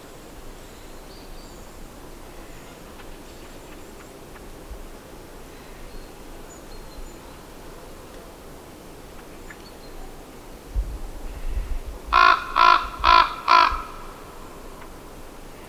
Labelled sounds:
Northern Raven (Corvus corax)
- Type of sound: call